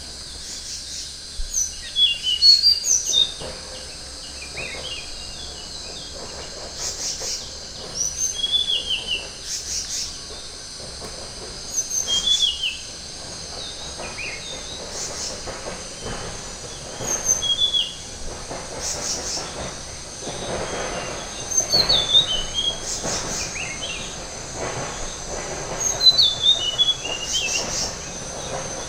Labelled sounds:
Hainan Blue Flycatcher (Cyornis hainanus)
- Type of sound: song